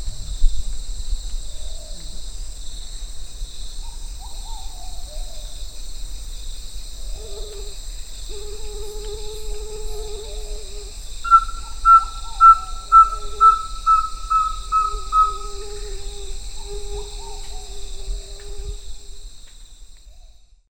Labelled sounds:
Rusty-belted Tapaculo (Liosceles thoracicus)
- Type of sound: song